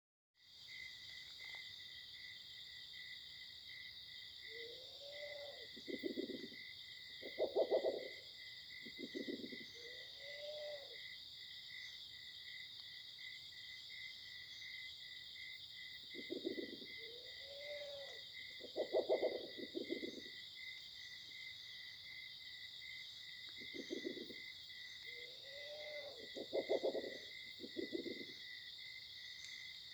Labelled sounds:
Tawny-browed Owl (Pulsatrix koeniswaldiana)
- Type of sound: duet, song
- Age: adult, juvenile
- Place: Iguazú, Misiones, Argentina
- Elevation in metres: 180
- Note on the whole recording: Selva secundaria en buen estado. Borde de camino. 3 individuos vocalizando. 2 visibles